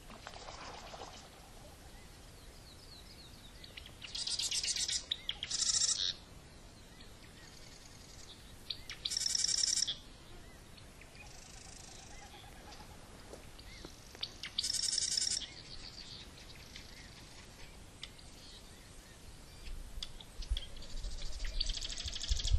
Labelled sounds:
Lesser Scaup (Aythya affinis)
- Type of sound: call